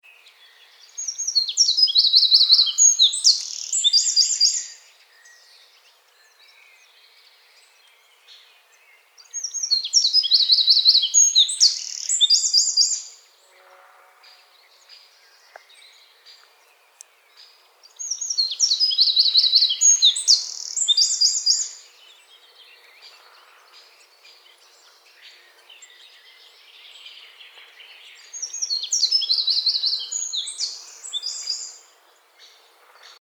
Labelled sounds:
Eurasian Wren (Troglodytes troglodytes)
- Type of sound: song
- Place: Walheim, Baden-Württemberg, Germany
- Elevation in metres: 260
- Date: 2014-04-22
- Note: Early evening